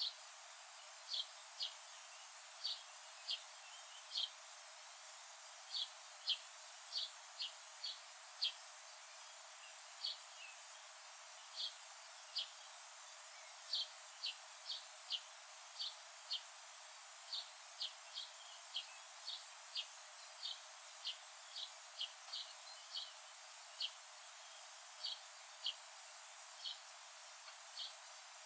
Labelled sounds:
Eurasian Tree Sparrow (Passer montanus)